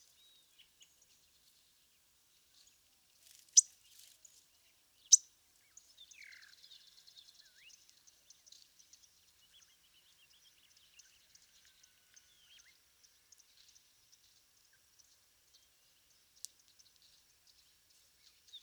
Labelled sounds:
Virginia's Warbler (Leiothlypis virginiae)
- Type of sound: call